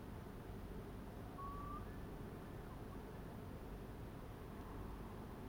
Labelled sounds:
Common Loon (Gavia immer)
- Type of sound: song
- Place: Tredrez, France
- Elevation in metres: 10
- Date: 2020-04-11 22:30